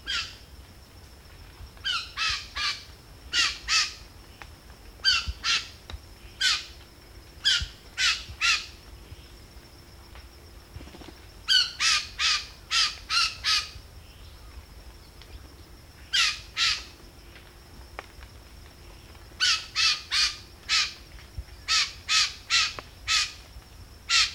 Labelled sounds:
Makira Honeyeater (Meliarchus sclateri)
- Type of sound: call